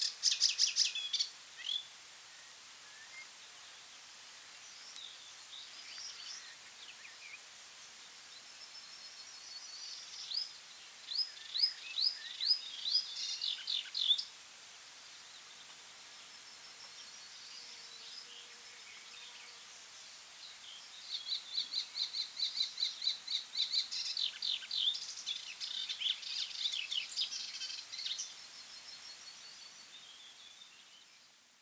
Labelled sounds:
Melodious Warbler (Hippolais polyglotta)
- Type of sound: song